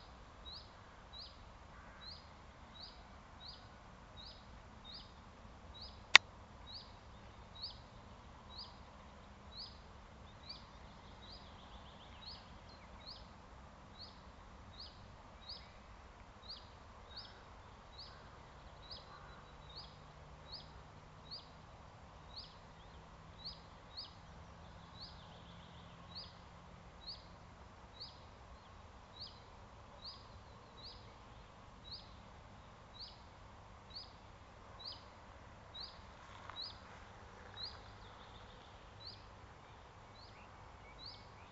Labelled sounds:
Common Chiffchaff (Phylloscopus collybita)
- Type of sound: call